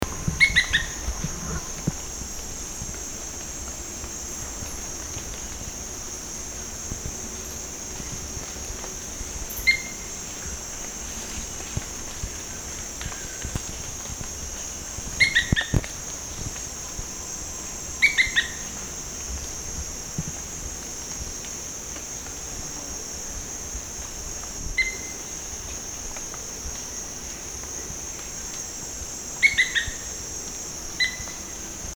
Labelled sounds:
Boat-billed Tody-Tyrant (Hemitriccus josephinae)
- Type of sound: call, song
- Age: adult
- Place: Manaus, Amazonas, Brazil
- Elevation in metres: 120
- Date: 2022-09-10 07:00